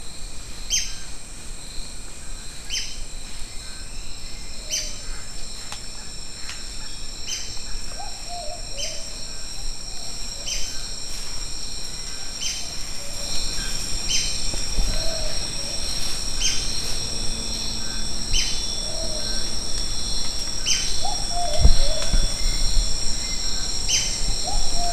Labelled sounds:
White-crested Spadebill (Platyrinchus platyrhynchos)
- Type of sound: call
- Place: Bolivia
- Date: 2005-10-12
- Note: track platyrhynchosT177